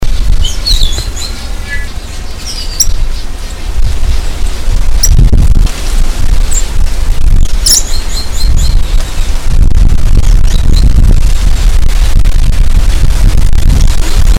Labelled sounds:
Cattle Tyrant (Machetornis rixosa)
- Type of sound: song
- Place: Cabo de la Vela (Guajira), Colombia
- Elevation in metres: 50
- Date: 2005-07-26 08:00